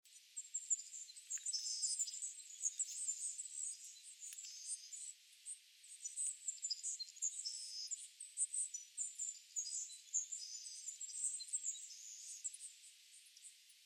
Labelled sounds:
Savannah Sparrow (Passerculus sandwichensis)
- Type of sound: song
- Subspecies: sanctorum
- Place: Isla San Benito Oeste, Baja California, Mexico
- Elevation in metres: 10
- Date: 2019-02-09 11:02
- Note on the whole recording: songs and a few calls from some of the same group of 8-10 birds, the one singing after 0:35 different from the one at the start